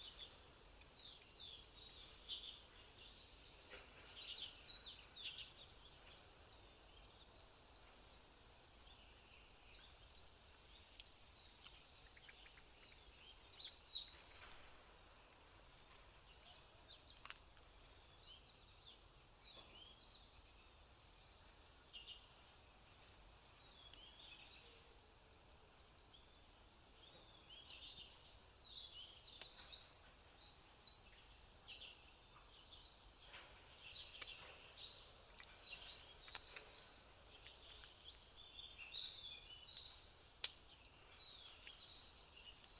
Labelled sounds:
Yellow-bellied Tit (Pardaliparus venustulus)